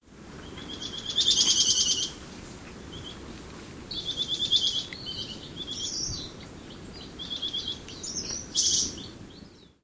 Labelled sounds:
Yunnan Fulvetta (Alcippe fratercula)
- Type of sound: call
- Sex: female
- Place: Doi Ang Khang, North Western Thailand, Thailand
- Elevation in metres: 1400
- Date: 2011-12-16 06:00